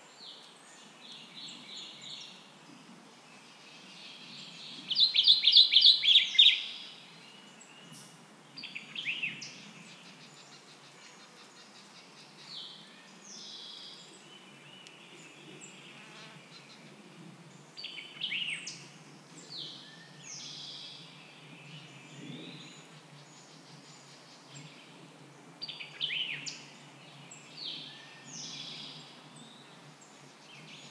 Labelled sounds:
Kentucky Warbler (Geothlypis formosa)
- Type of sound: song